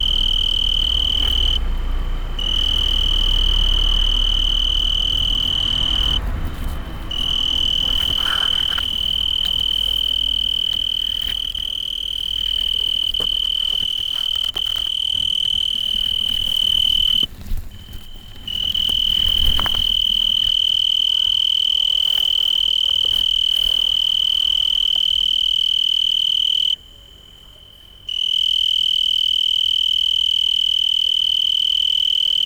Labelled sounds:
Oecanthus dulcisonans
- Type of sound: calling song
- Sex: male
- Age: adult
- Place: Fluminimaggiore, Sud Sardegna, Sardegna, Italy
- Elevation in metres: 60
- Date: 2013-08-16 23:00